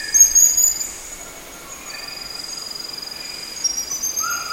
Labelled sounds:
Sulawesi Dwarf Kingfisher (Ceyx fallax)
- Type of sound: call
- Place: Tangkoko Nature Reserve, Sulawesi, Indonesia
- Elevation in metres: 10
- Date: 2013-09-19 10:00